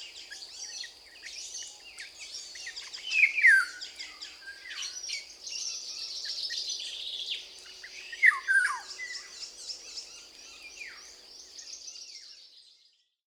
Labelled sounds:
Eurasian Golden Oriole (Oriolus oriolus)